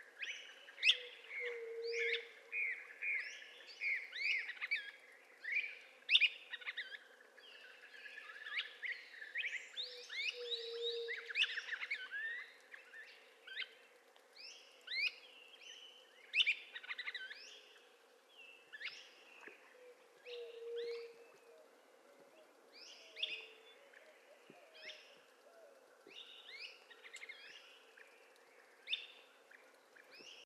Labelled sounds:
White-tipped Dove (Leptotila verreauxi)
- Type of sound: song